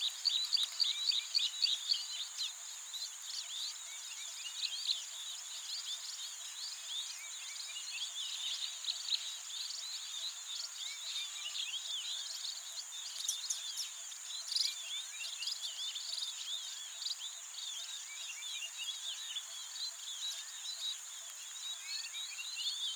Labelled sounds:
White-rumped Munia (Lonchura striata)
- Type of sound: call
- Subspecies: subsquamicollis
- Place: Pathum Thani Rice Research Centre, Thanyaburi District, Pathum Thani, Thailand
- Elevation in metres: 0
- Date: 2022-01-02 17:00